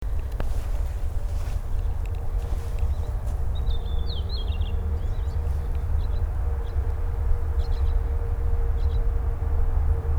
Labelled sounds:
Red-flanked Bluetail (Tarsiger cyanurus)
- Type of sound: song
- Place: Noyabrsk, Gorod Noyabr'sk, Yamalo-Nenetskiy, Russian Federation
- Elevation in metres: 120
- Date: 2018-05-28 07:00